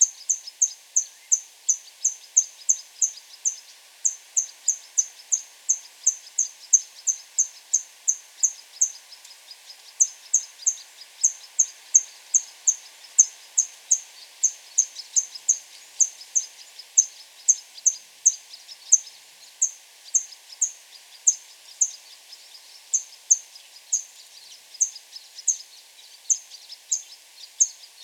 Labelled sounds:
Buff-barred Warbler (Phylloscopus pulcher)
- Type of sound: call